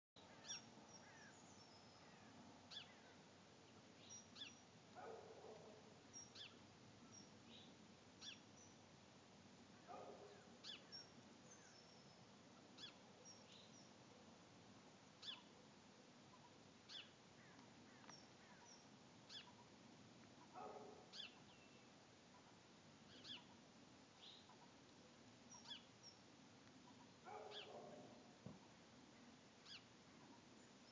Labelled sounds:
House Sparrow (Passer domesticus)
- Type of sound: call
- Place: Rutland, England, United Kingdom
- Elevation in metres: 160
- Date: 2019-01-31 09:52